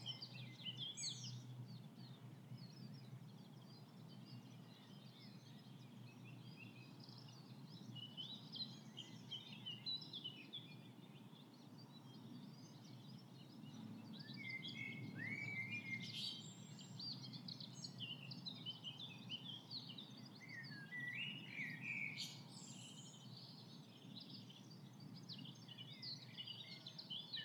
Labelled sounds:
Common Blackbird (Turdus merula)
- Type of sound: song